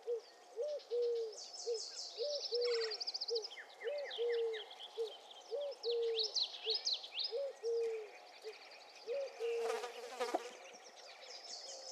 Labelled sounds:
Eurasian Collared Dove (Streptopelia decaocto)
- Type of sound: song